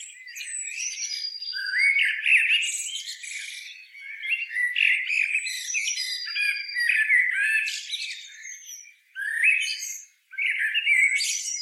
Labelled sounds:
Common Blackbird (Turdus merula)
- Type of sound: song